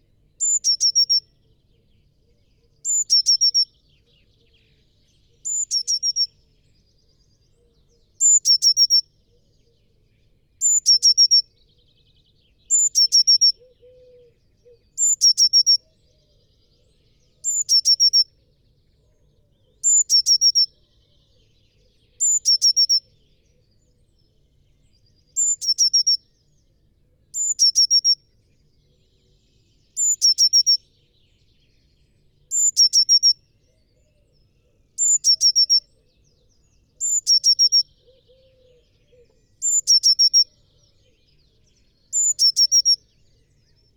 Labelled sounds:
Eurasian Blue Tit (Cyanistes caeruleus)
- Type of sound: call